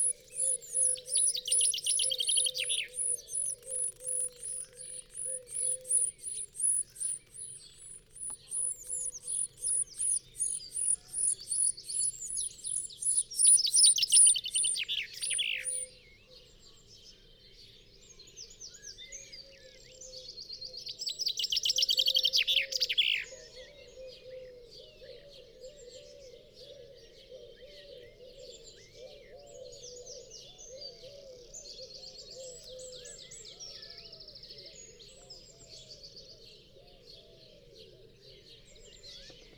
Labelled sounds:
Eurasian Blue Tit (Cyanistes caeruleus)
- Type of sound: song